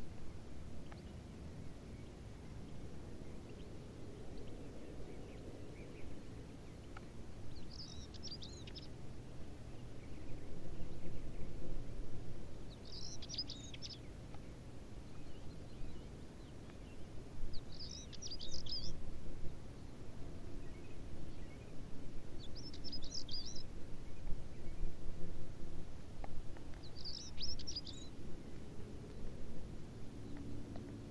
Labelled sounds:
European Stonechat (Saxicola rubicola)
- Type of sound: song